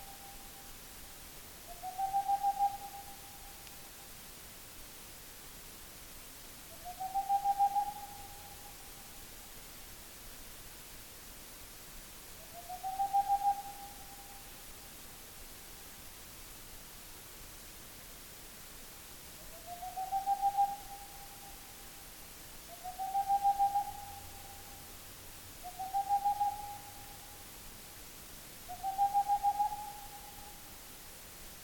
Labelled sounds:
Boreal Owl (Aegolius funereus)
- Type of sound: song